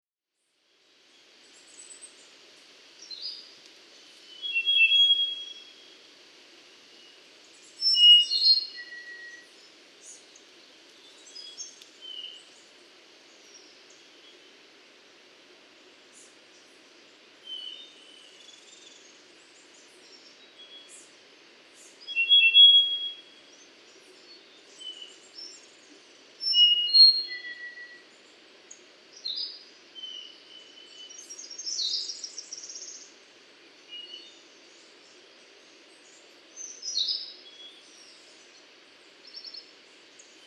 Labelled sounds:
Black-faced Solitaire (Myadestes melanops)
- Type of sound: song
- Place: Tapantí NP, Cartago, Costa Rica
- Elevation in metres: 1250
- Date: 2010-03-16 06:45
- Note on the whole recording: (Background: Slate-throated Redstart, Tropical Parula)